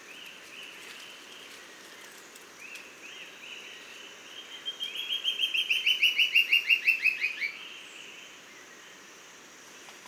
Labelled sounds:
Planalto Woodcreeper (Dendrocolaptes platyrostris)
- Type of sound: song